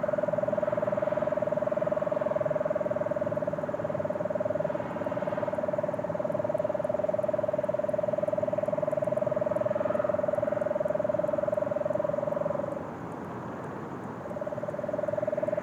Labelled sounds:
Lesser Nighthawk (Chordeiles acutipennis)
- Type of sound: song